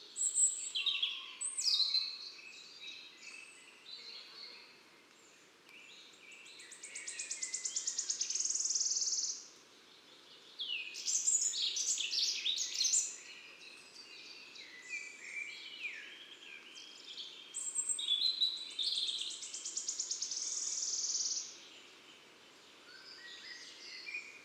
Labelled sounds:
Wood Warbler (Phylloscopus sibilatrix)
- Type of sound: song